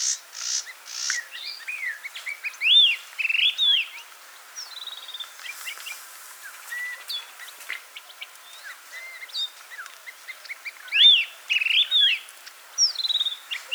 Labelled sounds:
Pileated Flycatcher (Xenotriccus mexicanus)
- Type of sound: song